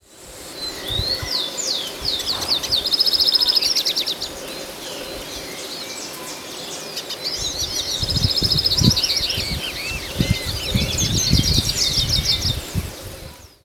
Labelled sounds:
Hooded Siskin (Spinus magellanicus)
- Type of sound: song
- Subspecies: ictericus
- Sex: male
- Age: adult
- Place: Ribeirão Grande, State of São Paulo, Brazil
- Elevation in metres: 850
- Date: 2023-11-06 08:00